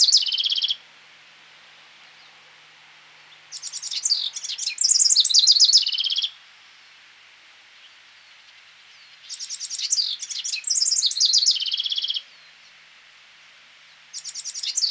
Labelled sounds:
House Wren (Troglodytes aedon)
- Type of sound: song